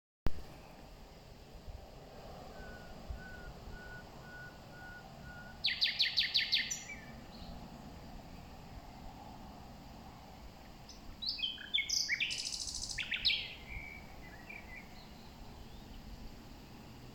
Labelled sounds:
Common Nightingale (Luscinia megarhynchos)
- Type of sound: song
- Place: Linköping, Linköping Municipality, Östergötlands län, Sweden
- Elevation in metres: 40
- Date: 2022-06-05 02:31